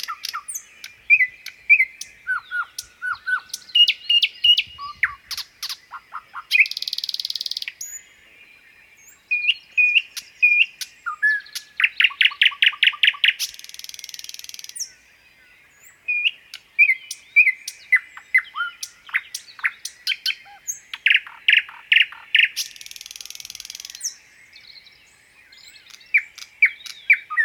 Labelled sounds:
Thrush Nightingale (Luscinia luscinia)
- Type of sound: song